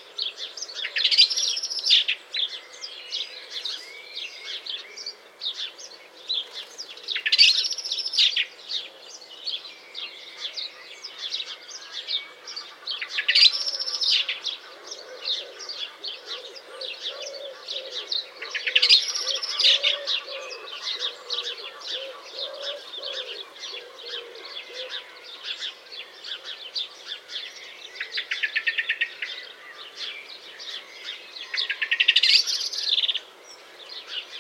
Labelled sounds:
Common Blackbird (Turdus merula)